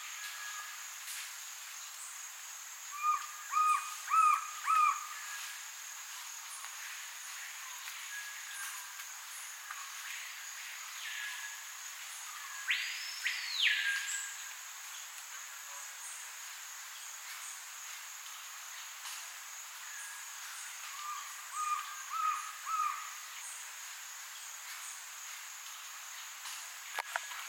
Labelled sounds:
Black-throated Trogon (Trogon rufus)
- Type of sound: call